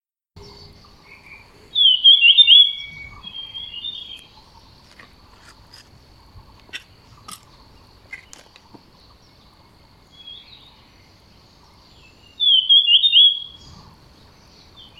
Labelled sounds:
Dusky Fulvetta (Schoeniparus brunneus)
- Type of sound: song
- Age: adult
- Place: Huben, Linnei Township, Yunlin County, Taiwan Province, Taiwan
- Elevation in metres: 160
- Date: 2020-03-05 07:30